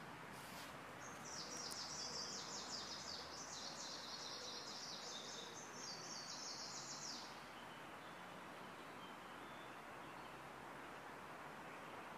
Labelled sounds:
Greenish Warbler (Phylloscopus trochiloides)
- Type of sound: song
- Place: Prague, Hlavní město Praha, Prague, Czech Republic
- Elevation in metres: 220
- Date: 2016-06-10 07:30